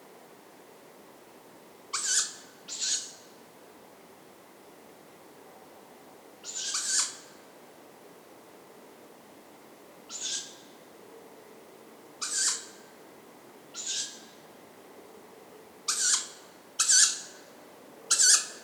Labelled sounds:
Tawny Owl (Strix aluco)
- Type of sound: begging call